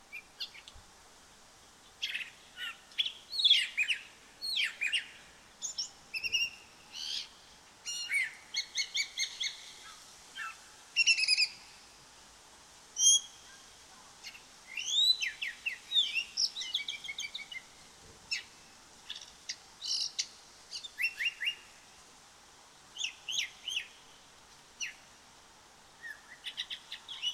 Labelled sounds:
Chinese Blackbird (Turdus mandarinus)
- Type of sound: song
- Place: Nanchang, Jiangxi, China
- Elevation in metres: 20
- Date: 2023-12-11 13:30